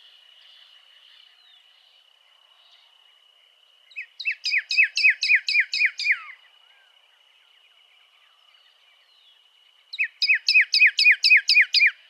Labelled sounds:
Pyrrhuloxia (Cardinalis sinuatus)
- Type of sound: song